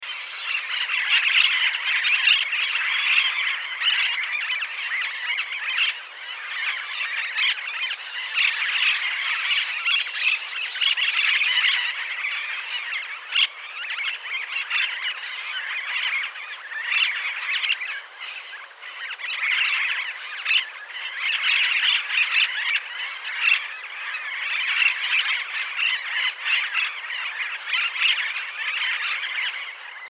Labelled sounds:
Austral Parakeet (Enicognathus ferrugineus)
- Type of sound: call
- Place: Chile 30 km south of Chonchi, Chiloe, X Region, Chile
- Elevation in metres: 150
- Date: 2010-02-07 16:50